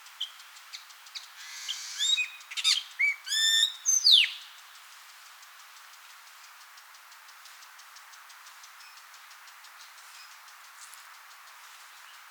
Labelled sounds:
Austral Blackbird (Curaeus curaeus)
- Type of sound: song